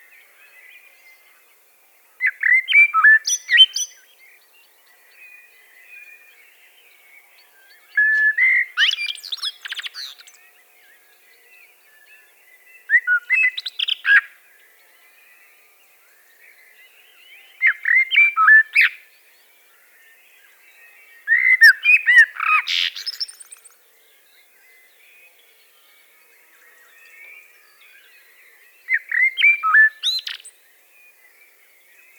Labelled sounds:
Common Blackbird (Turdus merula)